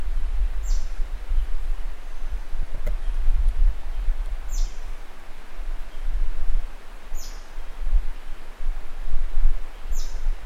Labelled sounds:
Rufous Gnateater (Conopophaga lineata)
- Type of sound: call
- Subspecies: lineata
- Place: Mata do Charme, Boa Nova-BA, Bahia, Brazil
- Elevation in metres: 800
- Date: 2018-09-15 14:15